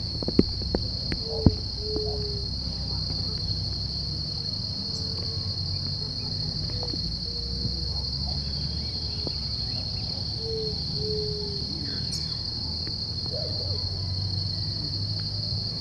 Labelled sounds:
White-tipped Dove (Leptotila verreauxi)
- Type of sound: song